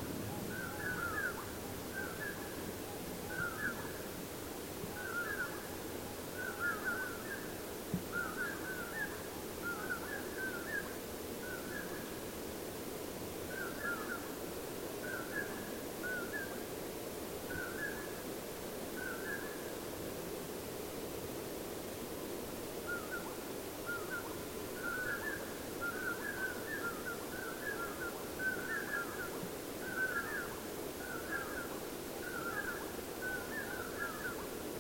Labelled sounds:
Common Poorwill (Phalaenoptilus nuttallii)
- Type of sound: call